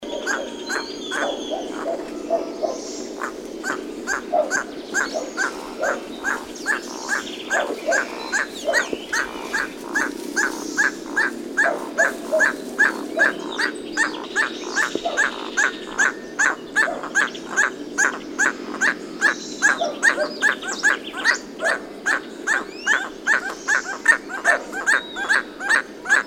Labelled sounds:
Blue-throated Toucanet (Aulacorhynchus caeruleogularis)
- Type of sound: song
- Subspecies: caeruleogularis
- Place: Puntarenas, Costa Rica
- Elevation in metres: 1400
- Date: 2013-05-26 05:30